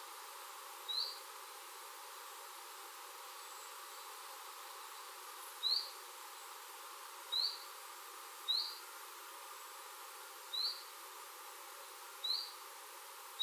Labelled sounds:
Common Chiffchaff (Phylloscopus collybita)
- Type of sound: call